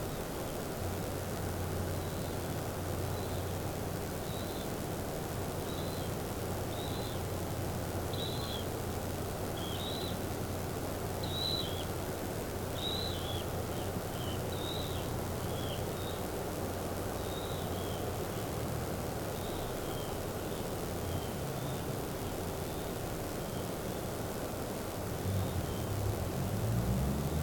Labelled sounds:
Dunlin (Calidris alpina)
- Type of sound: nocturnal flight call
- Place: Great Britain (near Highbridge), Somerset, England, United Kingdom
- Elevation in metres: 10
- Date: 2022-05-25 01:46
- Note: Heard on a partly cloudy night, sounds familiar?